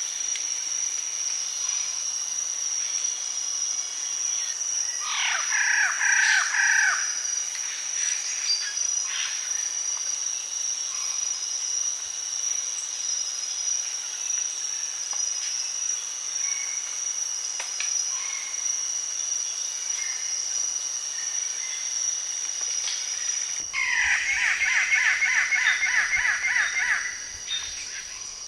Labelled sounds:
Standardwing (Semioptera wallacii)